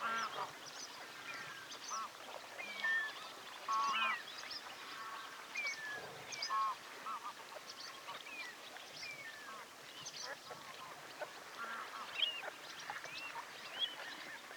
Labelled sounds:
Pacific Golden Plover (Pluvialis fulva)
- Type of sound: flight call